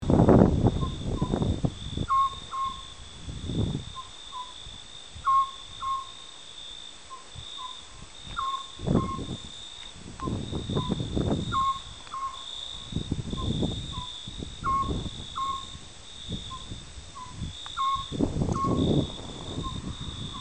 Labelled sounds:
Cyprus Scops Owl (Otus cyprius)
- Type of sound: song
- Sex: female, male
- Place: Armou, Paphos, Cyprus
- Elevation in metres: 340
- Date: 2013-06-18 21:00
- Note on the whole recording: A pair of Cyprus Scops Owls calling and 'duetting' on a warm evening. One bird perched on top of a lamp-post, about 10 metres from observer, other bird about 20 metres away. Possibly 3 birds involved